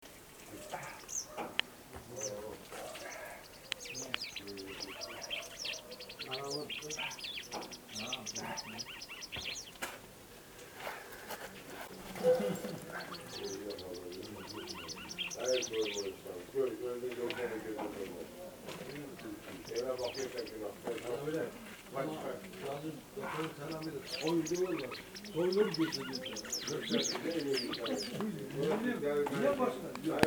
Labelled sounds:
White Wagtail (Motacilla alba)
- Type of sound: call, song
- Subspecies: personata
- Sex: male
- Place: Ұшқын, Saryagash District, South Kazakhstan, Kazakhstan
- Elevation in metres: 360
- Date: 2014-05-05 13:00